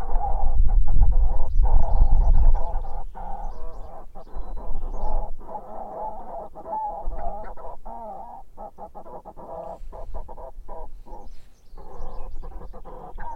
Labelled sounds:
Antarctic Prion (Pachyptila desolata)